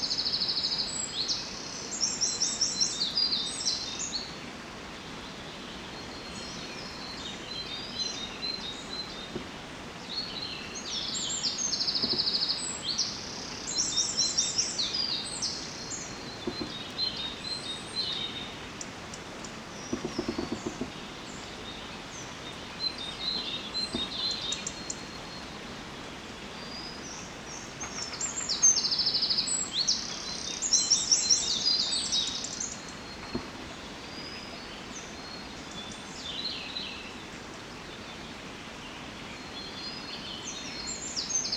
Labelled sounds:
Eurasian Wren (Troglodytes troglodytes)
- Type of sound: song